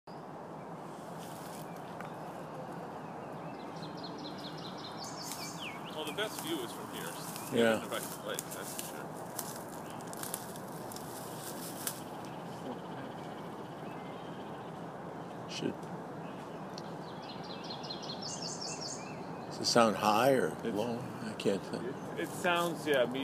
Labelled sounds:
Prothonotary Warbler (Protonotaria citrea)
- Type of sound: song
- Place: Needham, Norfolk County, Massachusetts, United States
- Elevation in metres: 30
- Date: 2014-05-19 06:30
- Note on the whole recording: Recorded on iphone. The recording is unmodified. Bird was across the Charles River, high up in river front trees